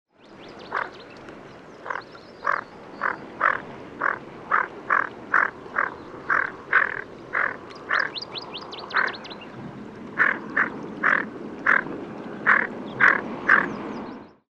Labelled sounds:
Greater Scaup (Aythya marila)
- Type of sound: call
- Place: Road Nome to Safety Sound, Nome, Alaska, United States
- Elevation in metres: 10
- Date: 2016-06-01 14:00